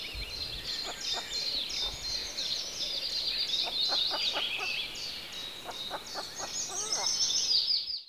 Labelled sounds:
Black Grouse (Lyrurus tetrix)
- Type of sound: call
- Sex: female
- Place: Knyszyn Forest, Poland
- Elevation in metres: 150
- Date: 2015-04-23 06:30
- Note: Not the exact location